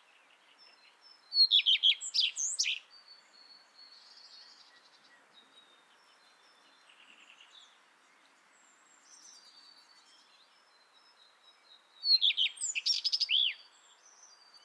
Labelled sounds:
Common Redstart (Phoenicurus phoenicurus)
- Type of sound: song